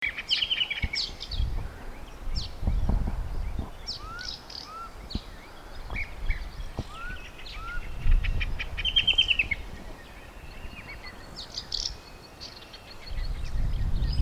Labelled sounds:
Common Scimitarbill (Rhinopomastus cyanomelas)
- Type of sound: call
- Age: adult
- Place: Tafelkop area, near Maselspoort, Bloemfontein, Free State, South Africa
- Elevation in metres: 1400
- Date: 2021-01-09 09:30